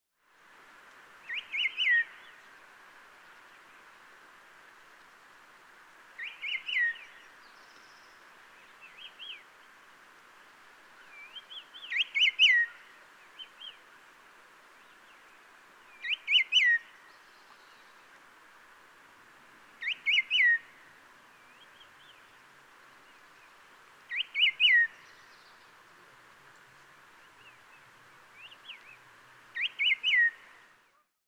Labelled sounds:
Elliot's Laughingthrush (Trochalopteron elliotii)
- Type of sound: song
- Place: Kanda Shan valley, Nangqian, Qinghai, China
- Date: 2019-07-13 18:00